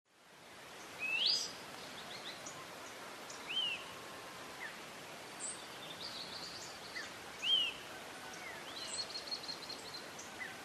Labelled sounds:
Smoke-colored Pewee (Contopus fumigatus)
- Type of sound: call, song
- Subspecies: zarumae
- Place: Carretera Limón - La Victoria, Macará, Loja, Ecuador
- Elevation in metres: 950
- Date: 2011-11-17 06:30